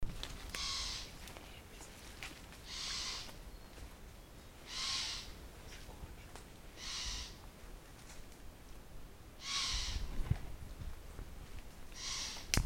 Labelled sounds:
Archbold's Bowerbird (Archboldia papuensis)
- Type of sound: call
- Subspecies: sanfordi
- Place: Near Yabogema, Ibele trail, Papua, Indonesia
- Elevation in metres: 2900
- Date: 2018-10-06 10:00